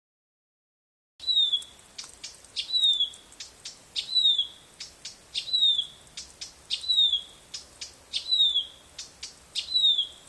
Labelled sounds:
Blyth's Reed Warbler (Acrocephalus dumetorum)
- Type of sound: song
- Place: Olsztyn, olsztyński, warmińsko-mazurskie, Poland
- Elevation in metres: 120
- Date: 2014-06-18 23:26